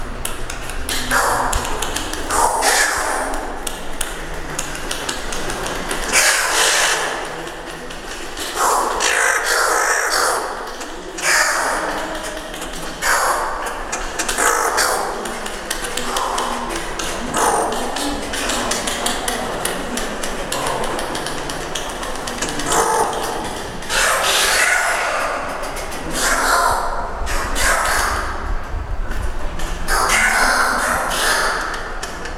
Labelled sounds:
Oilbird (Steatornis caripensis)
- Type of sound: call
- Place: PN Cueva de los Guacharos, Monagas, Venezuela
- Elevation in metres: 1500
- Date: 2006-12-29 9:30
- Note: Mostly calls, some clicks, in cave with human tour in background